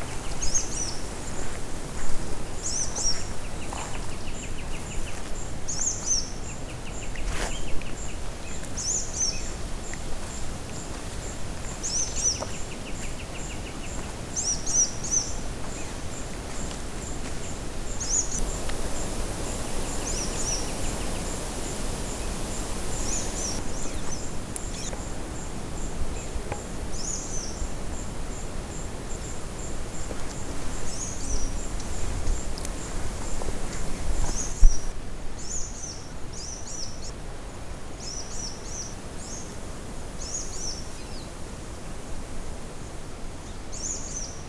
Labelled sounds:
Amani Sunbird (Hedydipna pallidigaster)
- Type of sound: call